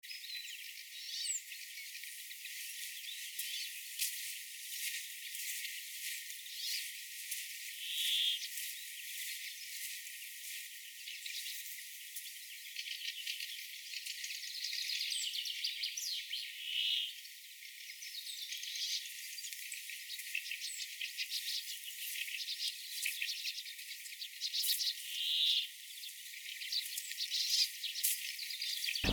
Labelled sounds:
Brambling (Fringilla montifringilla)
- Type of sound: call, song
- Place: Urzhumka, Zvenigovsky District, Mari El Republic, Russian Federation
- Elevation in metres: 60
- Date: 2014-04-19 09:30